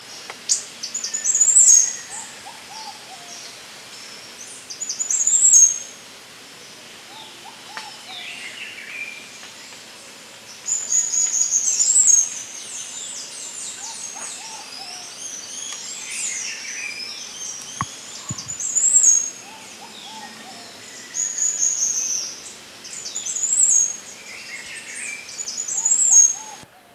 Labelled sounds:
Grey-throated Warbler (Myiothlypis cinereicollis)
- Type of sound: call, song
- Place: Obra la Toma, Tachira, Venezuela
- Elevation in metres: 1100
- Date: 2000-08-03 09:00
- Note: ID certainty 100%. (Archiv. tape 115 side A track 45 seq. A)